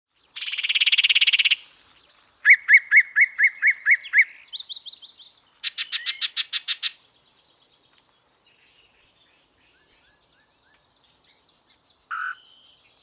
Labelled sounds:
Yellow-breasted Chat (Icteria virens)
- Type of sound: song
- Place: Tijuana River County Open Space Preserve (near San Diego), San Diego County, California, United States
- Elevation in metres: 10
- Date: 2021-05-06 08:11